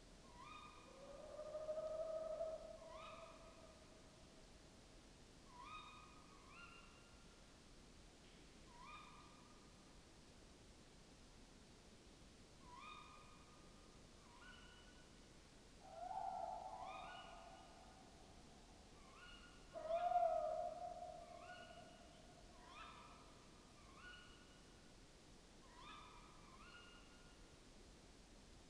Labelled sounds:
Tawny Owl (Strix aluco)
- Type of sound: song